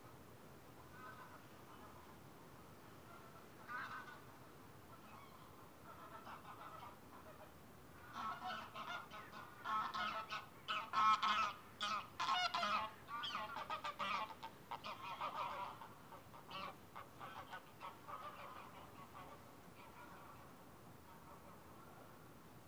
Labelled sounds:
Greylag Goose (Anser anser)
- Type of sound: call, flight call
- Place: Arnhem, Arnhem, Gelderland, Netherlands
- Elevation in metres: 10
- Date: 2016-06-20 06:16